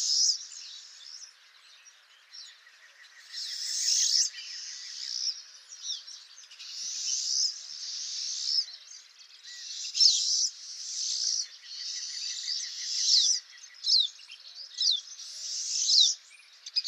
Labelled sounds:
Pine Siskin (Spinus pinus)